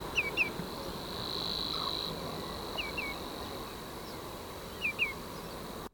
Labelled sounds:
Common Greenshank (Tringa nebularia)
- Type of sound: flight call
- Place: Bernissart, Hainaut, Wallonie, Belgium
- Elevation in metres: 20
- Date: 2017-04-29 20:00
- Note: Telinga Pro 4 + ZoomH5 (High pass filter 400hz 6dB)